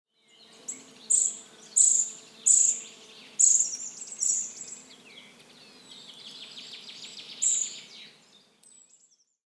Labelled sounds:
Eurasian Nuthatch (Sitta europaea)
- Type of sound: call
- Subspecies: rubiginosa
- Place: Darkesh, Maneh Va Samalqan, North Khorasan Province, Iran
- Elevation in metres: 1600
- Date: 2022-04-30 08:05